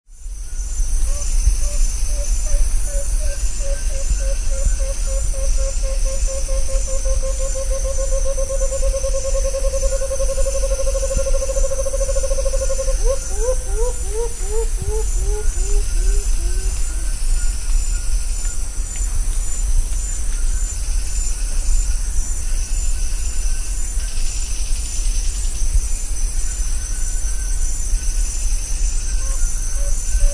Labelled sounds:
Striated Antthrush (Chamaeza nobilis)
- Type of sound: song
- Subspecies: rubida
- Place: ACTS, Loreto, Peru
- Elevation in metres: 120
- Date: 2010-06-15 14:55